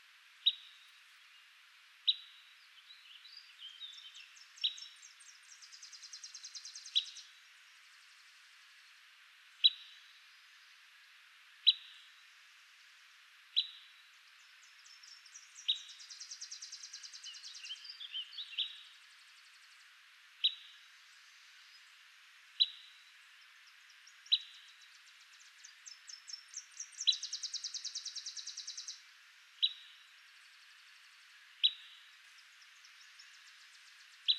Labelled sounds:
Alder Flycatcher (Empidonax alnorum)
- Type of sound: call